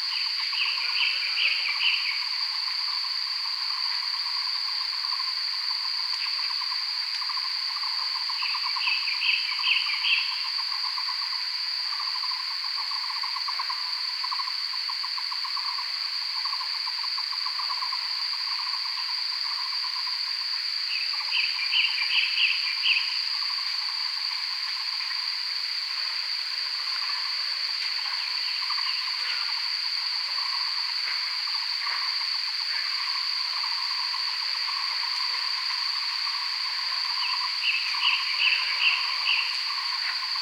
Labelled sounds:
Greyish-crowned Leafbird (Chloropsis lazulina)
- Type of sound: song